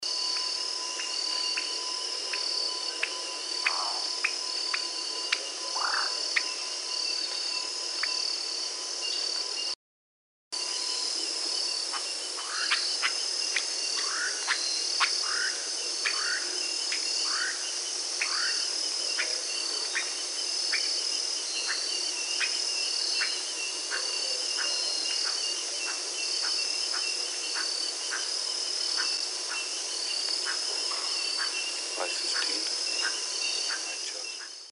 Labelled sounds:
Blackish Nightjar (Nyctipolus nigrescens)
- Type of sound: call
- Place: Cristalino Jungle Lodge, MT, Brazil
- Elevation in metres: 250
- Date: 1997-09-01 05:15
- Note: Behind lodge